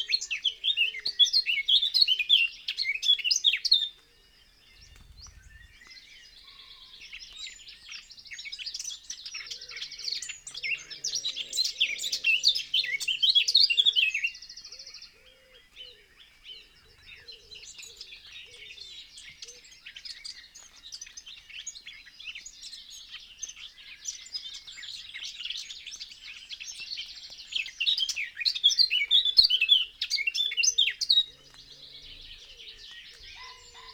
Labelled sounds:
Eurasian Blackcap (Sylvia atricapilla)
- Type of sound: song